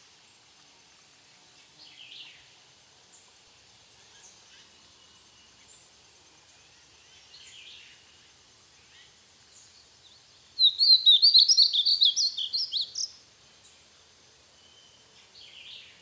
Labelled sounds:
Painted Bunting (Passerina ciris)
- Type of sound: song